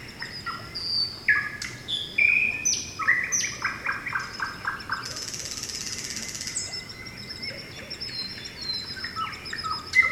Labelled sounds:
Thrush Nightingale (Luscinia luscinia)
- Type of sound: song